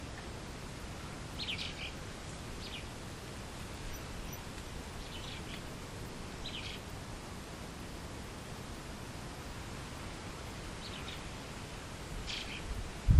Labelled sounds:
Small-billed Elaenia (Elaenia parvirostris)
- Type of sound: song
- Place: Estrada do Balneário, PARNA Lagoa do Peixe, Mostardas, Rio Grande do Sul, Brazil
- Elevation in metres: 0
- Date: 2013-10-24 16:00
- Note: In wet restinga forest